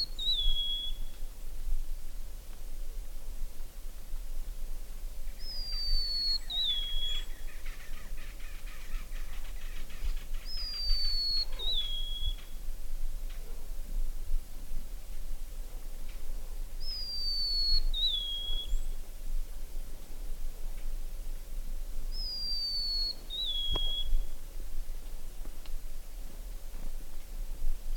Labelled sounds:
Buff-breasted Mountain Tanager (Dubusia taeniata)